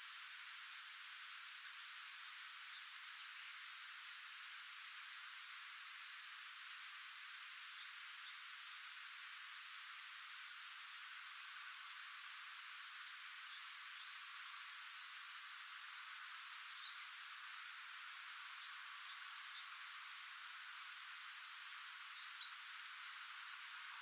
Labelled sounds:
Goldcrest (Regulus regulus)